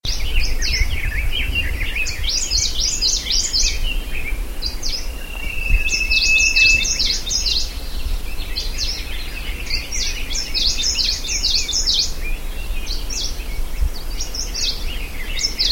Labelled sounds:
Hartert's Leaf Warbler (Phylloscopus goodsoni)
- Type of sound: song
- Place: Hunan province Hu Ping Shan, China
- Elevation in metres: 1800
- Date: 2010-05-25